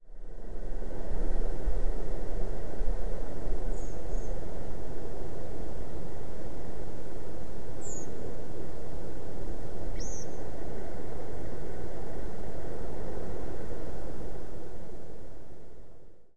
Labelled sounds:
Redwing (Turdus iliacus)
- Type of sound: aberrant, nocturnal flight call
- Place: Landsort, Nynäshamn Municipality, Stockholms län, Sweden
- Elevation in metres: 10
- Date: 2021-10-20 21:30